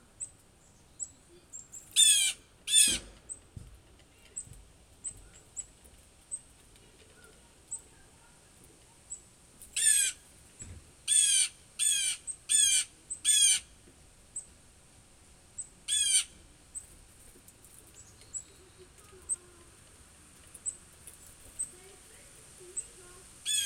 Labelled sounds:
Blue Jay (Cyanocitta cristata)